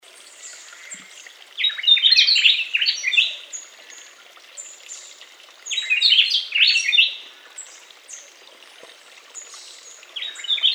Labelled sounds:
Grey-breasted Wood Wren (Henicorhina leucophrys)
- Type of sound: song
- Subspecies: capitalis
- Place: Campamento El Triunfo, Chiapas, Mexico
- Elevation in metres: 1900
- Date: 2015-03-24 06:36